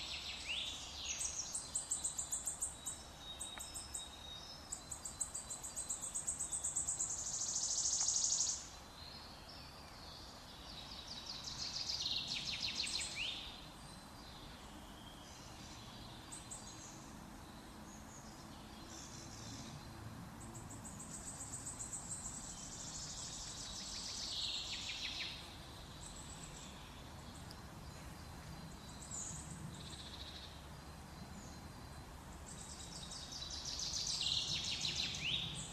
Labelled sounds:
Wood Warbler (Phylloscopus sibilatrix)